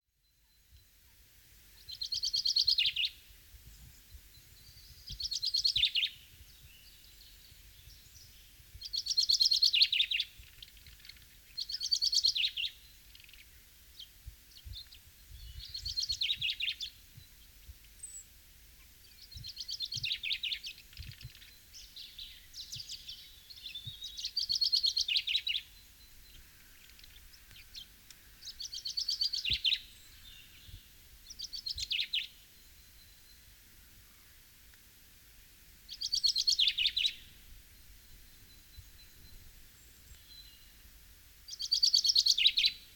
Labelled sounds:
Common Chaffinch (Fringilla coelebs)
- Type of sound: aberrant, song
- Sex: male
- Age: adult
- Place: Les Pâtures, Arrondissement d'Orléans (near Chécy), Loiret, Centre-Val de Loire, France
- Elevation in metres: 100
- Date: 2024-02-13 12:30
- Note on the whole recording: probably a young male (incomplete song)